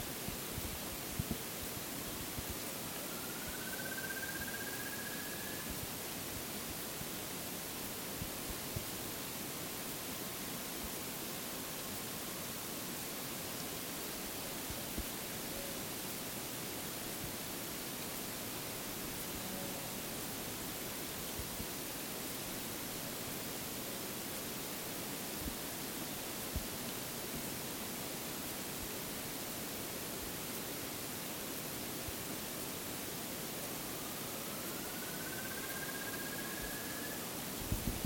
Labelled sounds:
Rufous-tailed Antthrush (Chamaeza ruficauda)
- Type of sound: song
- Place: Doutor Pedrinho, Santa Catarina, Brazil
- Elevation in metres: 800
- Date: 2018-07-07 10:30